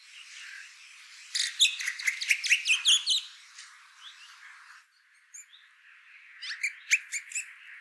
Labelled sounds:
Reeves's Pheasant (Syrmaticus reevesii)
- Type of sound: call
- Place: Auffargis, Yvelines, Île-de-France, France
- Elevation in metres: 170
- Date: 2017-03-19 09:00